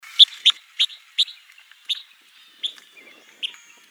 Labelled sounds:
Madagascar Plover (Charadrius thoracicus)
- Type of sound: flight call
- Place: Ifaty, roadside pond, Madagascar
- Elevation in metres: 0
- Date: 2012-11-08